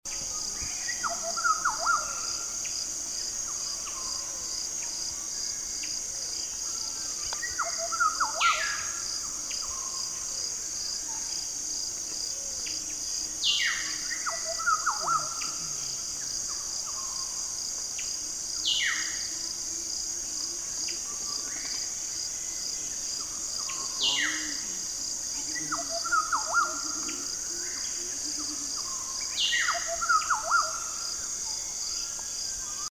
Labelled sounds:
Brown Oriole (Oriolus szalayi)
- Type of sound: song
- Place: Kiunga Boys Town Road, Papua New Guinea
- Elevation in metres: 170
- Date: 2009-07-14 07:30